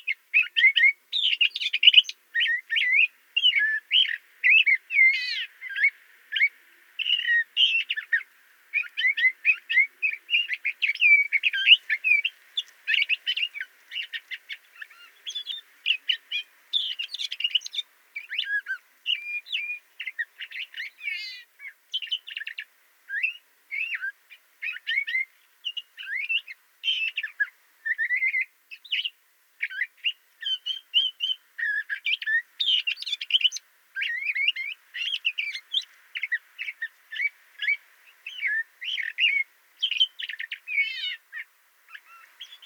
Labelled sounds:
LeConte's Thrasher (Toxostoma lecontei)
- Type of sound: song